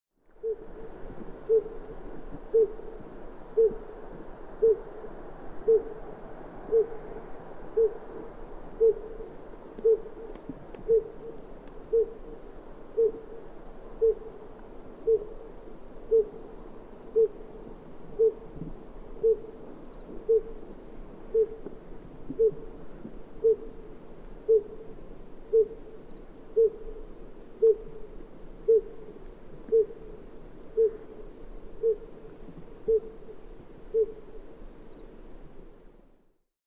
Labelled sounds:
Pallid Scops Owl (Otus brucei)
- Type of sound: call, song
- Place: Birkat Al Mouz, Ad Dakhiliyah ‍Governorate, Oman
- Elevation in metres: 700
- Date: 2023-01-18 19:30